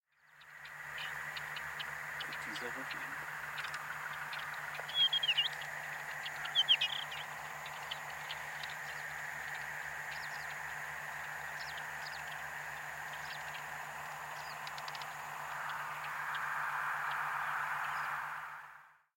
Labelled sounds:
Desert Wheatear (Oenanthe deserti)
- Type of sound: song
- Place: Dawkah Farm, Dhofar Governorate, Oman
- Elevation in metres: 200
- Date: 2014-10-31 17:39